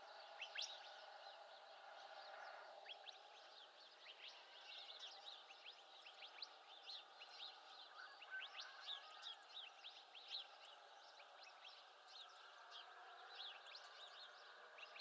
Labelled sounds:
Curve-billed Thrasher (Toxostoma curvirostre)
- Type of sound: call